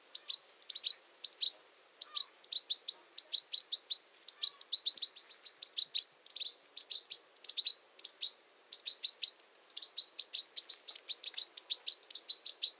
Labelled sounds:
European Goldfinch (Carduelis carduelis)
- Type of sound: begging call, call
- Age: juvenile
- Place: Ouessant, Finistère, Bretagne, France
- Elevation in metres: 20
- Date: 2020-08-16 09:00